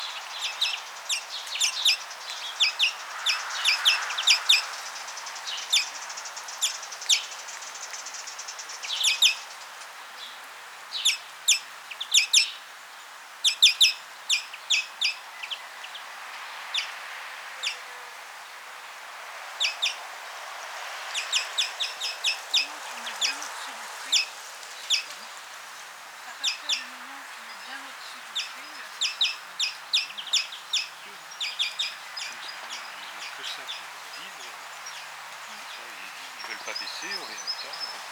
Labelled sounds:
European Greenfinch (Chloris chloris)
- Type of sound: call
- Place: Cap Leucate, Leucate, Langeudoc-Rousillon, France
- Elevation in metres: 40
- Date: 2018-05-19 06:30